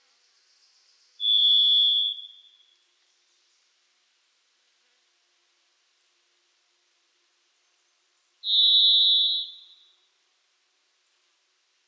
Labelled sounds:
Varied Thrush (Ixoreus naevius)
- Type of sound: song